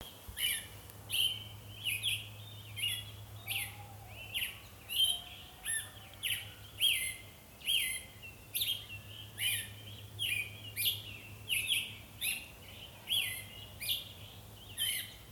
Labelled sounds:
Austral Thrush (Turdus falcklandii)
- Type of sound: song
- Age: adult
- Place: Neuquén, Confluencia, Neuquén, Argentina
- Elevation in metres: 260
- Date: 2020-08-02 03:55